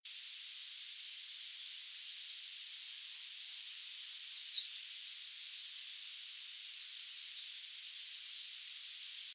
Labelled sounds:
Ortolan Bunting (Emberiza hortulana)
- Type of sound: call, flight call, nocturnal
- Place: Rödigen (near Lehesten), Thüringen, Germany
- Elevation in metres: 320
- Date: 2019-08-14 02:00
- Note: some "tew"-calls, maybe more than only one bird